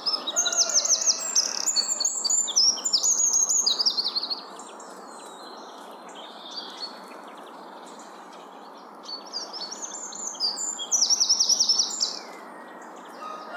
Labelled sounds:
Eurasian Wren (Troglodytes troglodytes)
- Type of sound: song